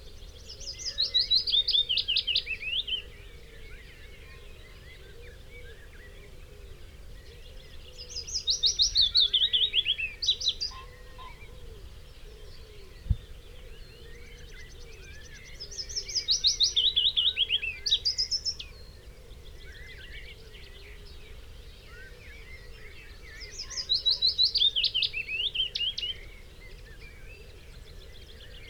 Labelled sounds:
Willow Warbler (Phylloscopus trochilus)
- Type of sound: song